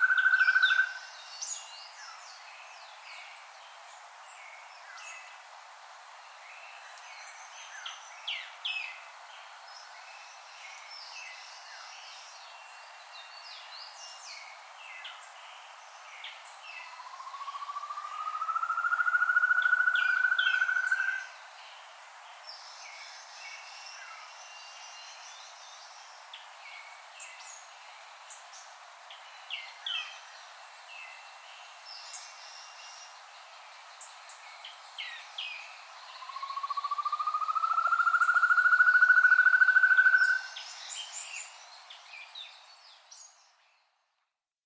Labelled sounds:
Rufous-tailed Antthrush (Chamaeza ruficauda)
- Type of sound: song